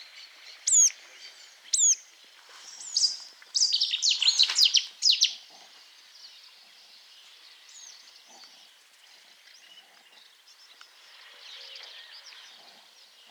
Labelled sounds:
Red-throated Pipit (Anthus cervinus)
- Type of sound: flight call
- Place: Rogliano, Haute-Corse, Corse, France
- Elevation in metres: 0
- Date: 2019-04-17 07:00